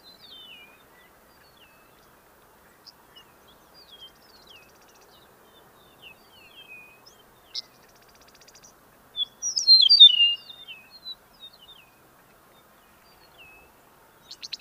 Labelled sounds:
Eastern Meadowlark (Sturnella magna)